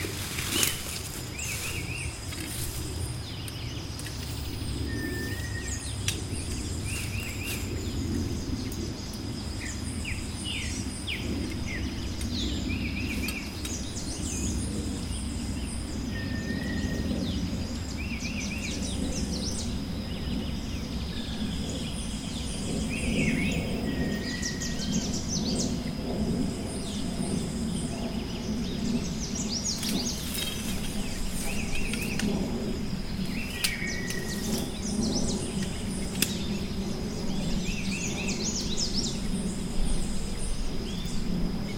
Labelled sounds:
Yellow-browed Shrike-Vireo (Vireolanius eximius)
- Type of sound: song